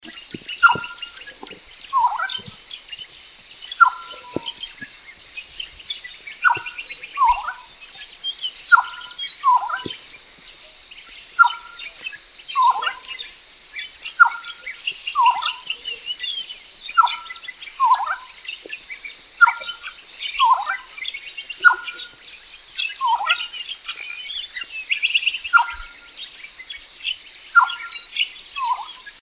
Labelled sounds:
Helmeted Friarbird (Philemon buceroides)
- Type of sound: call
- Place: Sumba - forest patch km 51, Indonesia
- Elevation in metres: 650
- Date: 2015-06-15 09:30